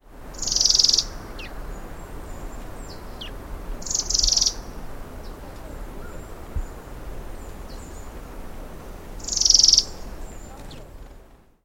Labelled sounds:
Thorn-tailed Rayadito (Aphrastura spinicauda)
- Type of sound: song
- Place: La Ligua estuary, Chile
- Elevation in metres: 10
- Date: 2015-08-15 18:30